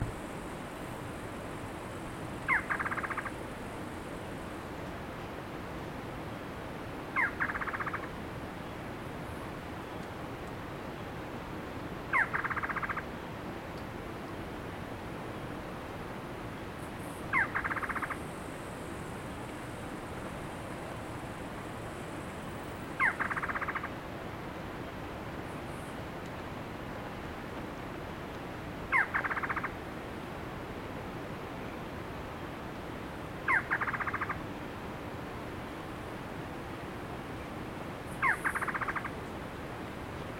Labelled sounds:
Uniform Antshrike (Thamnophilus unicolor)
- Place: Paramo Sonson.Sonson. Antioquia., Colombia
- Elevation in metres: 1900
- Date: 2008-02-29